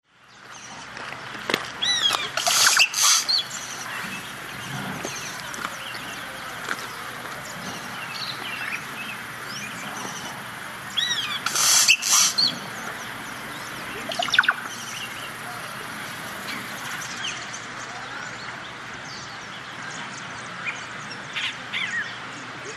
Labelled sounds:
Yellow-rumped Cacique (Cacicus cela)
- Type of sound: call, song
- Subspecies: cela
- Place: Tundayme (ECSA camp), Zamora Chinchipe, Ecuador
- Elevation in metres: 850
- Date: 2018-11-28 07:00